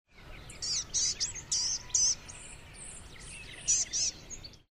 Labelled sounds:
Blue-grey Gnatcatcher (Polioptila caerulea)
- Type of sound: call
- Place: Santa Ana, Petén, Guatemala
- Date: 2024-02-21 07:00